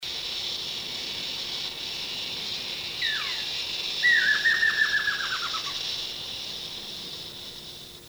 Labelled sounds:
Buff-throated Woodcreeper (Xiphorhynchus guttatus)
- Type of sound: call
- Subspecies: guttatoides
- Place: Peru Huánuco: oilbird cave, Tingo Maria NP, Peru
- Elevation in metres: 670
- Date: 1983-08-10